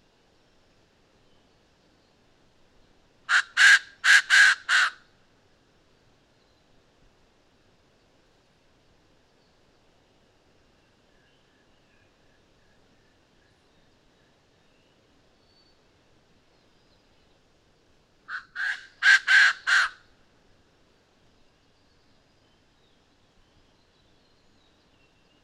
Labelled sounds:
Koklass Pheasant (Pucrasia macrolopha)
- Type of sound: song